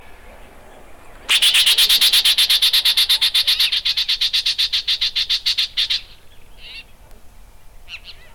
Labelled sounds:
Boucard's Wren (Campylorhynchus jocosus)
- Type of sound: song
- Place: Yagul, Oaxaca, Mexico
- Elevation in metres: 1500
- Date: 2001-03-20 11:00
- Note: ID certainty 100%. (Archiv. tape 125 side A track 12 seq. B)